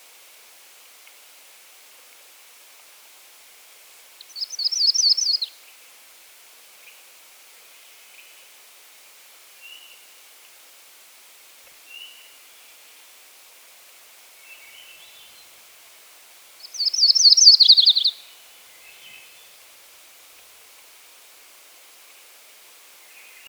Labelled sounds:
Myrtle Warbler (Setophaga coronata)
- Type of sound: song